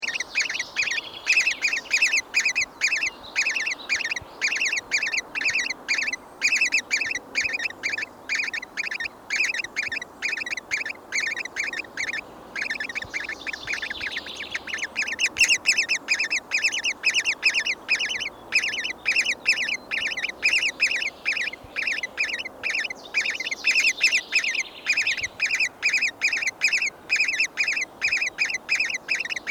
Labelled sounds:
Great Spotted Woodpecker (Dendrocopos major)
- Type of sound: nestlings begging food
- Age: nestling
- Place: Järvenpää, Lippumäki, Finland
- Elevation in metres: 100
- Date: 2011-06-09